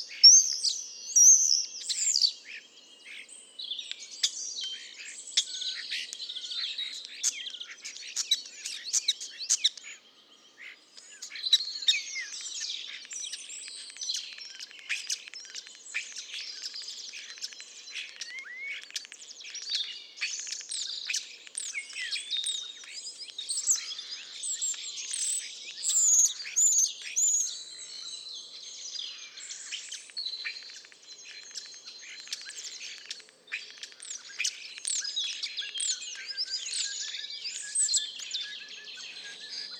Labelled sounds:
Common Starling (Sturnus vulgaris)